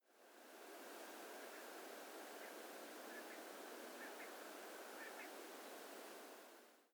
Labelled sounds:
Common Quail (Coturnix coturnix)
- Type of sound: flight call, nocturnal flight call
- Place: Tychy Hetmańska (near Tychy), Tychy, śląskie, Poland
- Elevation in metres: 260
- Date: 2020-05-18 02:58